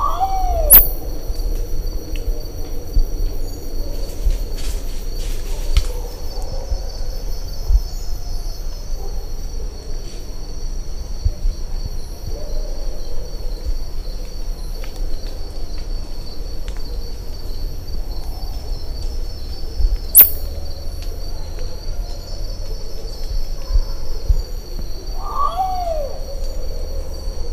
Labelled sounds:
Long-tailed Potoo (Nyctibius aethereus)
- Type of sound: song